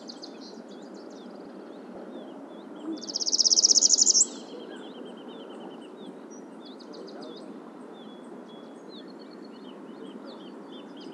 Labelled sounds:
Northern Parula (Setophaga americana)
- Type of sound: song